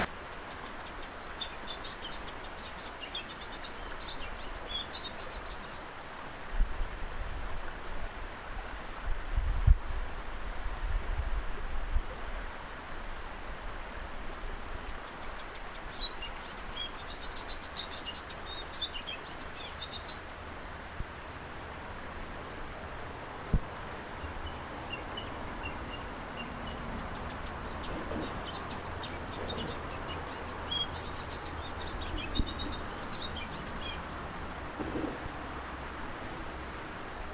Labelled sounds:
Western Olivaceous Warbler (Iduna opaca)
- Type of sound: song
- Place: Tlat Maghan, Al Haouz, Marrakech-Safi, Morocco
- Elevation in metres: 950
- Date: 2019-03-29 12:00